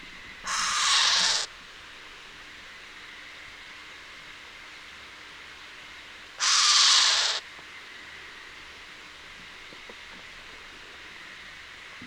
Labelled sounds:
Eastern Screech Owl (Megascops asio)
- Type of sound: call